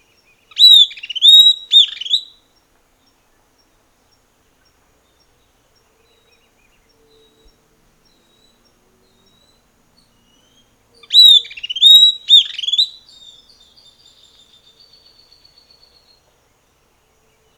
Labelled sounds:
Southern Antpipit (Corythopis delalandi)
- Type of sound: song